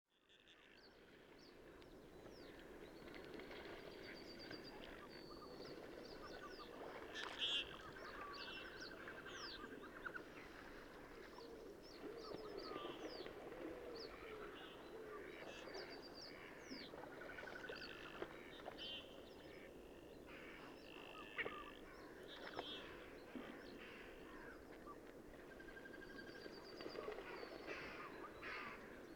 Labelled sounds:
Common Goldeneye (Bucephala clangula)
- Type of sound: song, wingbeats
- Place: Amperna, Brevik, Västergötland, Sweden
- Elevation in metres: 90
- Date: 2016-03-20 08:08